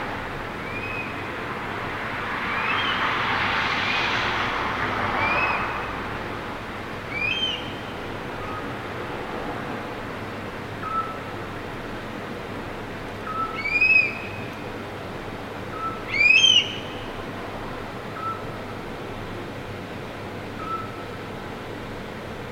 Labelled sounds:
Eurasian Stone-curlew (Burhinus oedicnemus)
- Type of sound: nocturnal flight call